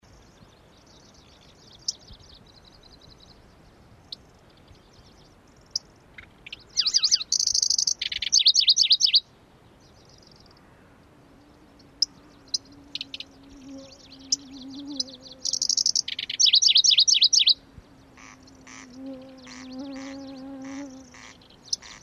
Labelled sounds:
Pallas's Grasshopper Warbler (Helopsaltes certhiola)
- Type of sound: song
- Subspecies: rubescens
- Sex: male
- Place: Talyka, Irkutsky District, Irkutsk Oblast, Russian Federation
- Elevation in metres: 460
- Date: 2012-06-28 21:30